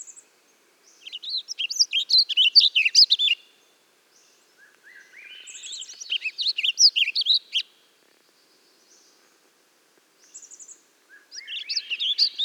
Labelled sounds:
Warbling Vireo (Vireo gilvus)
- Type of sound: song